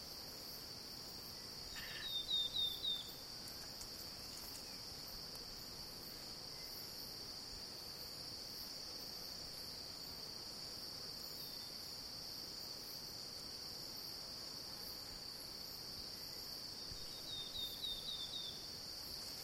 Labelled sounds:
Morotai White-eye (Zosterops dehaani)
- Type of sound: song
- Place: Jalan Logging Besar, East Morotai, Morotai Island, North Maluku, Indonesia
- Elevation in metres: 820
- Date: 2014-07-07 13:42
- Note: At the edge of logged/primary forest